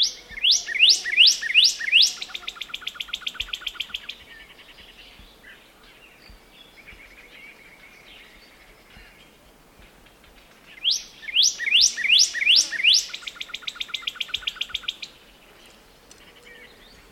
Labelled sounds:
Northern Cardinal (Cardinalis cardinalis)
- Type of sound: song